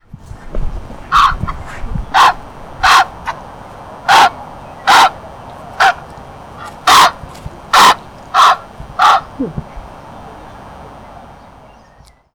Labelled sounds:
Egyptian Goose (Alopochen aegyptiaca)
- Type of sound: call
- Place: City of Westminster (near London), Greater London, England, United Kingdom
- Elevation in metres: 30
- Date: 2017-05-07 08:30